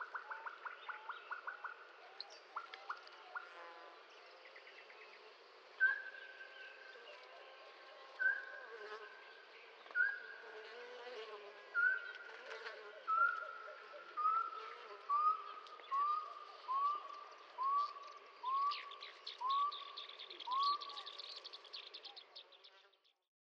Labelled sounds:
Moustached Turca (Pteroptochos megapodius)
- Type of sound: song